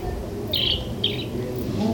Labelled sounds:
Curlew Sandpiper (Calidris ferruginea)
- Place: Arrondissement de Molsheim (near Marlenheim), Bas-Rhin, Grand Est, France
- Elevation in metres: 200
- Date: 2022-09-01 02:00